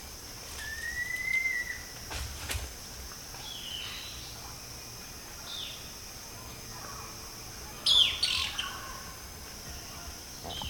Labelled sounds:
Golden-headed Manakin (Ceratopipra erythrocephala)